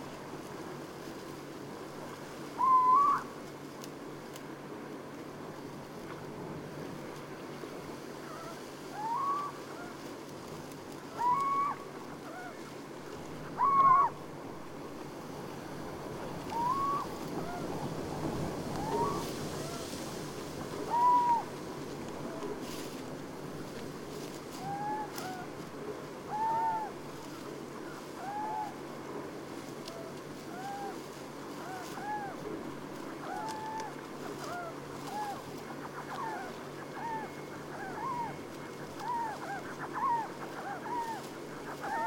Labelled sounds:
Little Owl (Athene noctua)